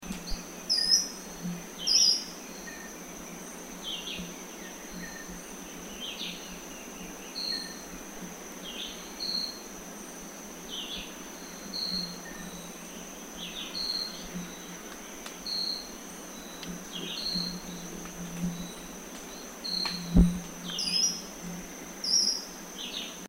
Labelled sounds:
Ochre-lored Flatbill (Tolmomyias flaviventris)
- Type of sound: song
- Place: Santa Cruz Cabrália, Bahia, Brazil
- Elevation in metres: 130
- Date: 2011-10-29 06:30
- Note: FNJV 30008 - Casa da Floresta